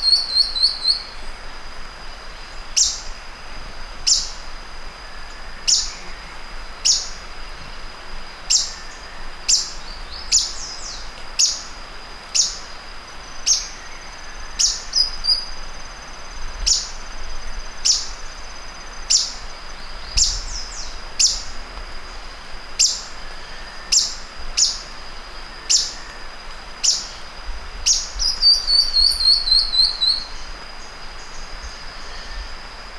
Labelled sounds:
Dusky Leaftosser (Sclerurus obscurior)